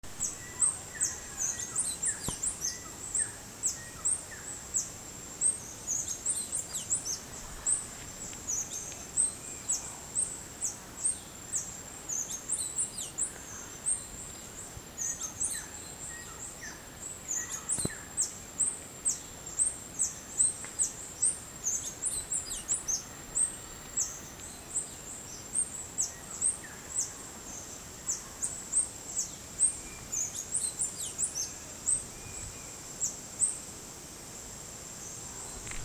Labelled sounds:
Stripe-throated Hermit (Phaethornis striigularis)
- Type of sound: call
- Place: Yondó, Antioquia, Colombia
- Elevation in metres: 120
- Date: 2012-12-15 08:35